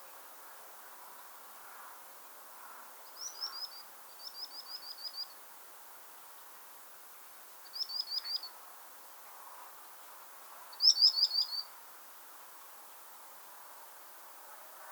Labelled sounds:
Common Sandpiper (Actitis hypoleucos)
- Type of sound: flight call, nocturnal flight call
- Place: Ida Gerhard, Netherlands
- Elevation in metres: 10
- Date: 2021-05-02 01:41
- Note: four-tone flight call five-tone flight call seven-tone flight call